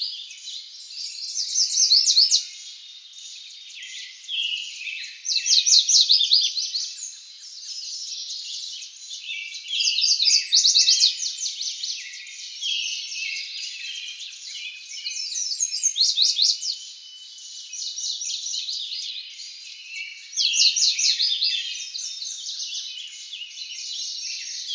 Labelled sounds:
American Yellow Warbler (Setophaga aestiva)
- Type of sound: song